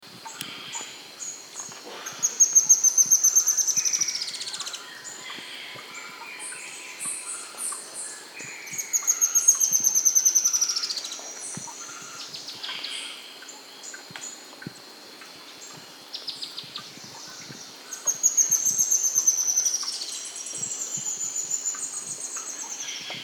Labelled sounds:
Ash-browed Spinetail (Cranioleuca curtata)
- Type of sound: song
- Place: Camp one, Tanager camp, Ucayali Region, Peru
- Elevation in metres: 1700
- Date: 2013-09-30 06:06
- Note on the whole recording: Highpass 250Hz, volume up, intervals shortened